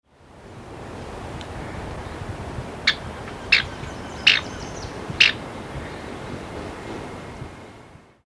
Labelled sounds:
Rufous-crowned Tody-Flycatcher (Poecilotriccus ruficeps)
- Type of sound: call
- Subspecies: rufigenis
- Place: Carchi: Chilma, Ecuador
- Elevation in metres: 2110
- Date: 2002-03-08 09:35